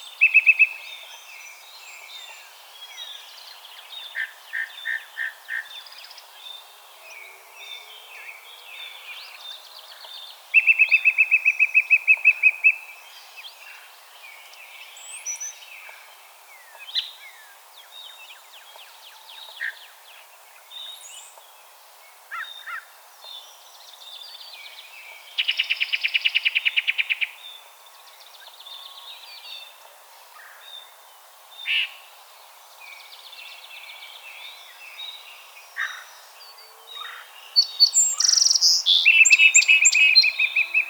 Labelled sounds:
Yellow-breasted Chat (Icteria virens)
- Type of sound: song